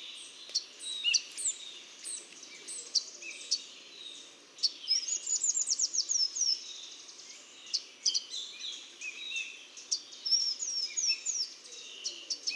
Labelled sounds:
Crimson-backed Sunbird (Leptocoma minima)
- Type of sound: call